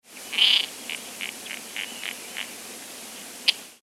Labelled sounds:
Rufous-tailed Plantcutter (Phytotoma rara)
- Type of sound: song
- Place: PN Lago Puelo, Chubut, Argentina